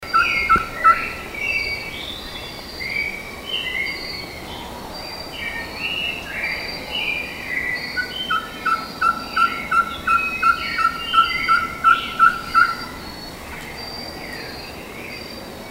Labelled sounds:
Ferruginous Pygmy Owl (Glaucidium brasilianum)
- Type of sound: song
- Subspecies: ridgwayi
- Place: Hotel Bougainvillea, San Jose, Costa Rica
- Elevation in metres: 1500
- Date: 2012-06-29